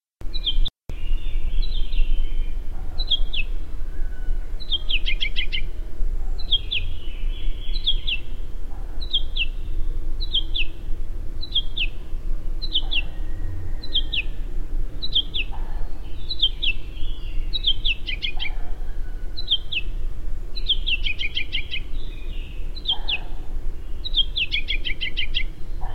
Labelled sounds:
Common Chaffinch (Fringilla coelebs)
- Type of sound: call, song
- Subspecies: maderensis
- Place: Arco da Calheta, Madeira, Portugal
- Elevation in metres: 750
- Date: 2011-05-25 07:25